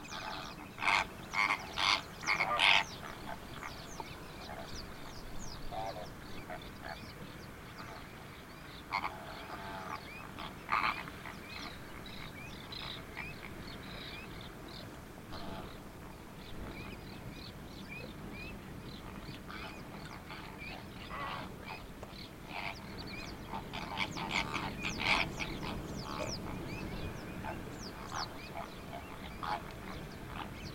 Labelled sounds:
Lesser Flamingo (Phoeniconaias minor)
- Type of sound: call
- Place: Lake Nakuru National Park, Kenya
- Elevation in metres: 1800
- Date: 2016-12-24 12:30